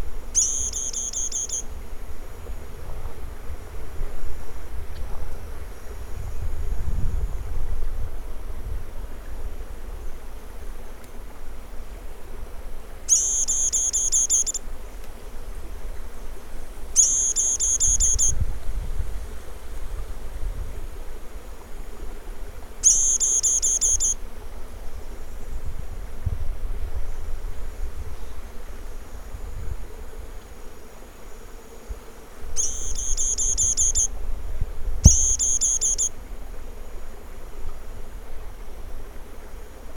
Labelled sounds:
White-throated Hummingbird (Leucochloris albicollis)
- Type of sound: song